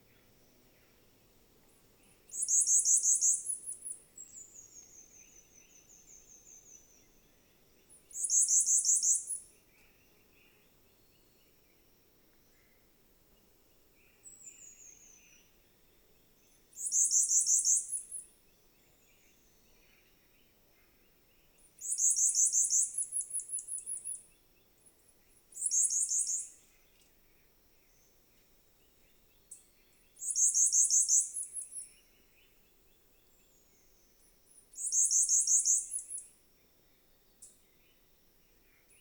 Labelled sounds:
Temminck's Seedeater (Sporophila falcirostris)
- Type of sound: song